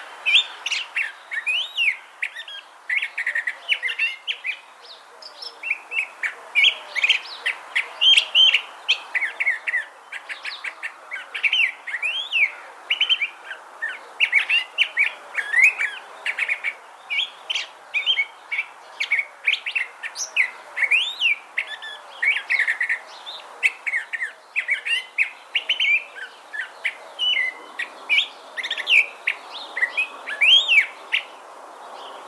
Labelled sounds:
Curve-billed Thrasher (Toxostoma curvirostre)
- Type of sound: song